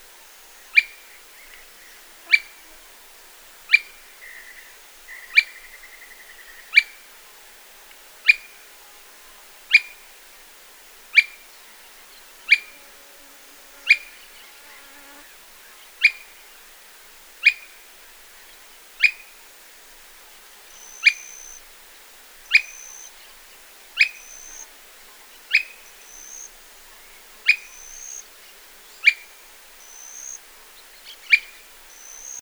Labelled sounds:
Brown-crested Flycatcher (Myiarchus tyrannulus)
- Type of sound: chamado